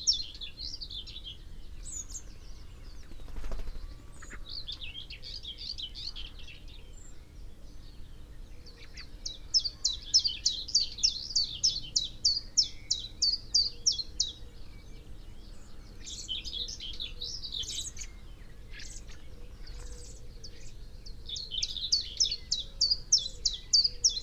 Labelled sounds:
Common Whitethroat (Curruca communis)
- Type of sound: song